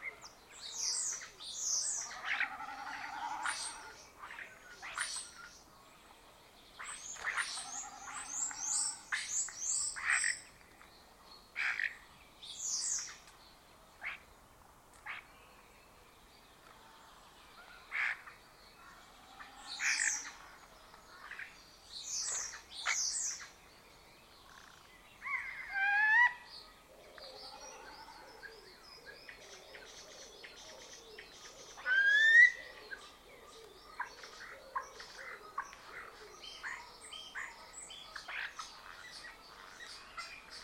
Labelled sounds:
Common Starling (Sturnus vulgaris)
- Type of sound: song